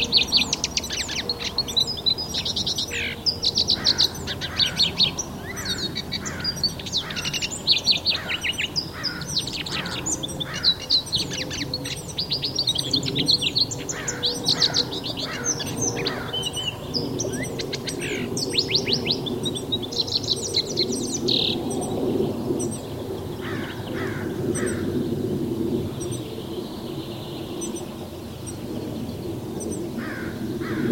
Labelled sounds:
Lawrence's Goldfinch (Spinus lawrencei)
- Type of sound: song